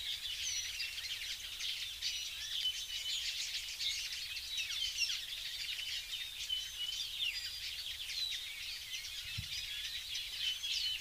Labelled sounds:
Common Linnet (Linaria cannabina)